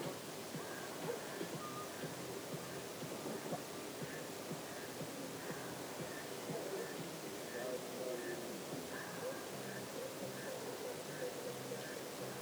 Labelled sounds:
Mallard (Anas platyrhynchos)
- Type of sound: nocturnal flight call